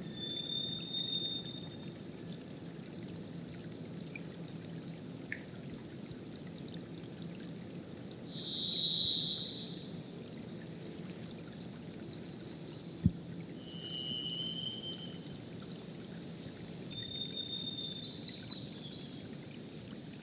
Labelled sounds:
Varied Thrush (Ixoreus naevius)
- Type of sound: song